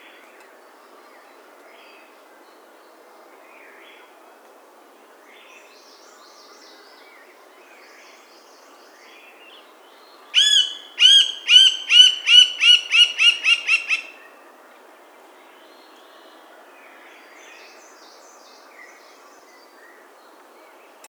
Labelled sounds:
Bay Woodpecker (Blythipicus pyrrhotis)
- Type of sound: song